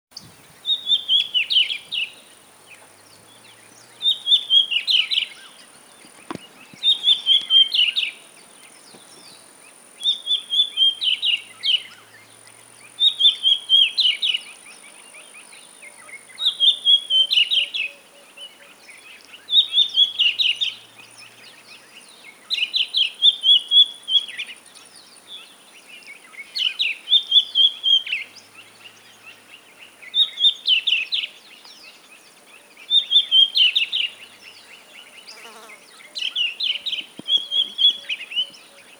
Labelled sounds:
White-browed Scrub Robin (Cercotrichas leucophrys)
- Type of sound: song
- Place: Lubombo Region, Swaziland
- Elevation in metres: 170
- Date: 2018-09-15 10:56